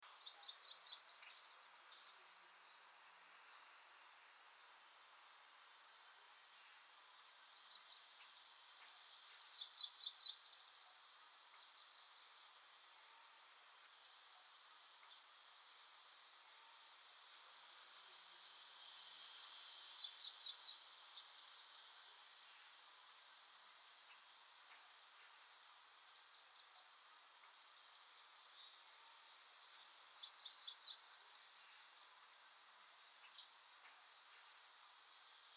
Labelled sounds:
Pallas's Grasshopper Warbler (Helopsaltes certhiola)
- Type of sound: song
- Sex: male
- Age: adult
- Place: 多伦县, Duolun, Xi Lin Guo Le Meng, Nei Meng Gu Zi Zhi Qu, China
- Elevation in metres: 1200
- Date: 2023-08-01 18:16